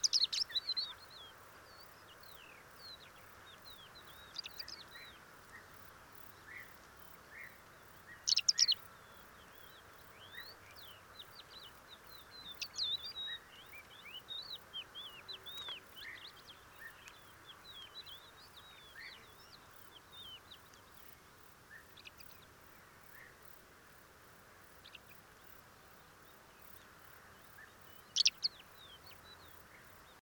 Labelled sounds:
Greater Short-toed Lark (Calandrella brachydactyla)
- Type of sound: song